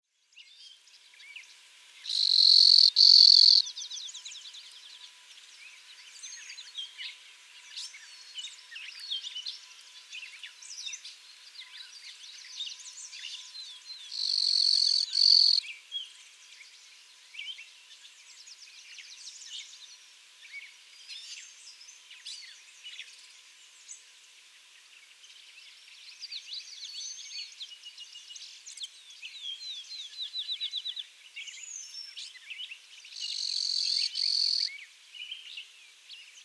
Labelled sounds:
Clay-colored Sparrow (Spizella pallida)
- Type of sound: song
- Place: Grey Cloud Dunes SNA, Washington, Minnesota, United States
- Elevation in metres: 220
- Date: 2013-05-25 6:59
- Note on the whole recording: Singing mostly two-note songs while foraging within a bush in prairie habitat